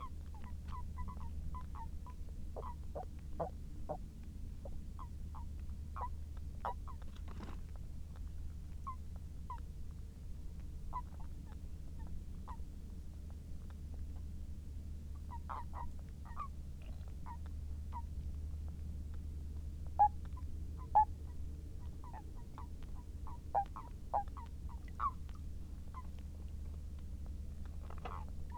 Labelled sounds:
Common Toad (Bufo bufo)
- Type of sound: advertisement call